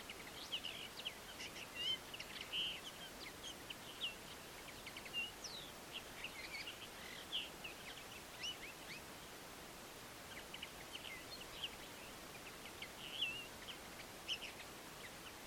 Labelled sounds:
Common Linnet (Linaria cannabina)